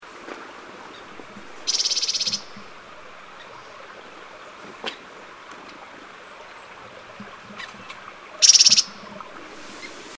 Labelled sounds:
Huet's Fulvetta (Alcippe hueti)
- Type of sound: alarm call
- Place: Longtangshan, Lin'an, Hangzhou Shi, Zhejiang Sheng, China
- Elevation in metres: 900
- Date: 2011-02-28 10:00